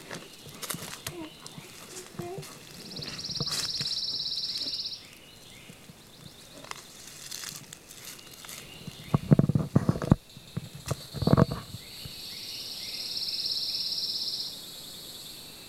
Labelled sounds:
Pine Warbler (Setophaga pinus)
- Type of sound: song